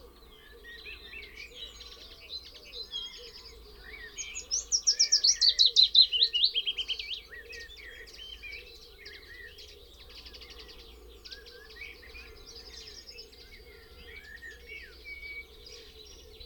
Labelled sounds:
Willow Warbler (Phylloscopus trochilus)
- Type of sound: song